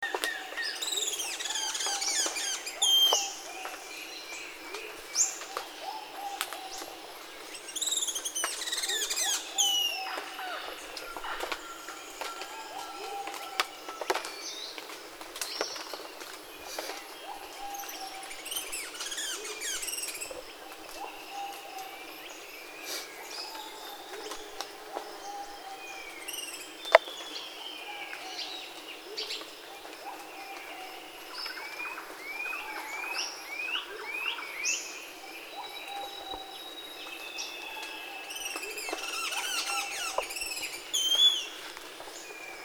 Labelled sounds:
Pink-throated Becard (Pachyramphus minor)
- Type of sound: song
- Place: Purus River, Boca do Acre, State of Amazonas, Brazil
- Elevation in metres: 150
- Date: 2017-06-21 06:30